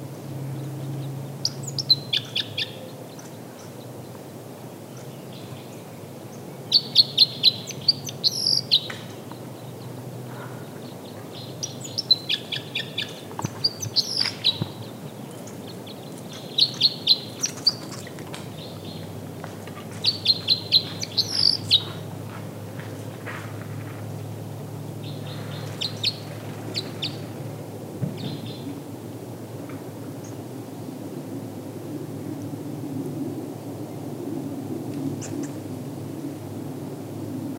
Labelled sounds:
Red Crossbill (Loxia curvirostra)
- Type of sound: song